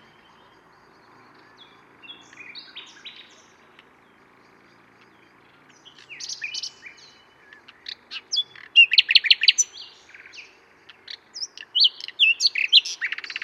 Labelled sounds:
Common Nightingale (Luscinia megarhynchos)
- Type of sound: song